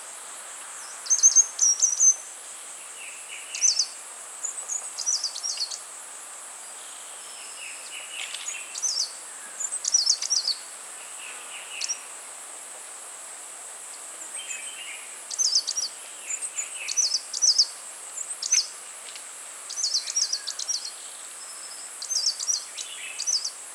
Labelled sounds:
Fire-capped Tit (Cephalopyrus flammiceps)